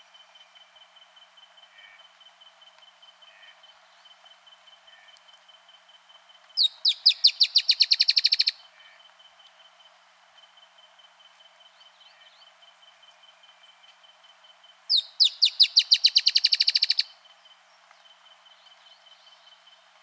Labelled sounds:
Dusky-tailed Antbird (Drymophila malura)
- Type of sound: song